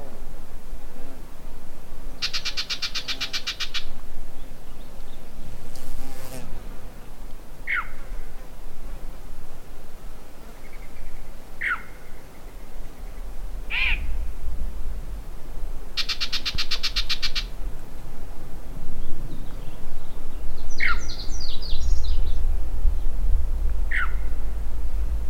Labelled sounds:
Yellow-breasted Chat (Icteria virens)
- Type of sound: song